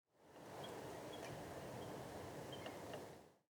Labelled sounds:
Little Grebe (Tachybaptus ruficollis)
- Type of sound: nocturnal flight call
- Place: Cordes-sur-Ciel, Tarn, Occitanie, France
- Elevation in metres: 280
- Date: 2022-02-21 00:50
- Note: High-pass filtered. hd-p2 + clippy em172 + rode vxlr (left) / 30cm eo parabola + clippy xlr em272 (right)